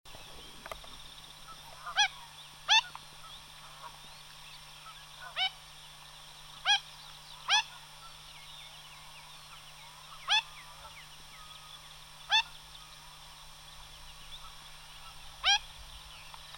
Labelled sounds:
Black Stilt (Himantopus novaezelandiae)
- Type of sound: call
- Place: on flats between Lake Tekapo and Lake Alexandrina (western shore), New Zealand
- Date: 2000-12-13 09:00